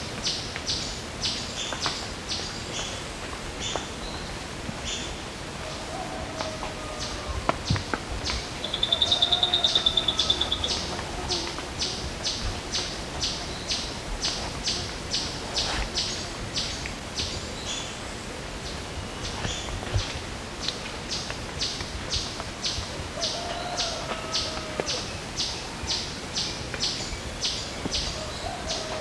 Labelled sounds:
Sparkling Violetear (Colibri coruscans)
- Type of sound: song